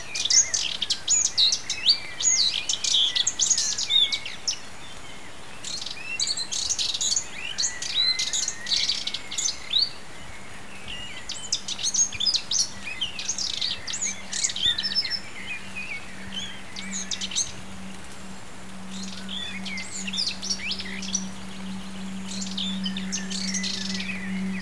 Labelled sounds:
Moltoni's Warbler (Curruca subalpina)
- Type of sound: song
- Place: Serole, Asti, Piemonte, Italy
- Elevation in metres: 600
- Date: 2011-06-02 15:30